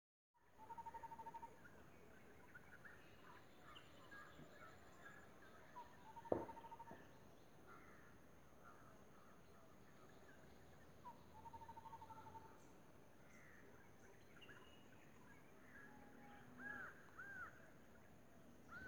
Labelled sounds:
Indian Scimitar Babbler (Pomatorhinus horsfieldii)
- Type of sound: call
- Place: Manipal, Udupi, Karnataka, India
- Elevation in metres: 100
- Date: 2017-10-13 09:00